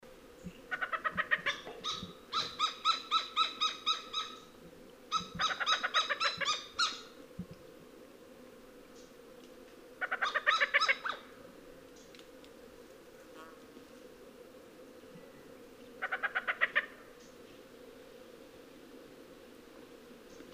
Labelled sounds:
Elegant Trogon (Trogon elegans)
- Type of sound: call
- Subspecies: canescens
- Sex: female
- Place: Cañón Cieneguilla, Alamos, Sonora, MX, Mexico
- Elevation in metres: 400
- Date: 2014-12-17 08:54
- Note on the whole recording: Individual No 1, 2nd of two recordings (other is XC401094); female trogon, perched 2m up in a small tree in a small ravine; at 2:23 and 3:09 it took a splash dive into a small pool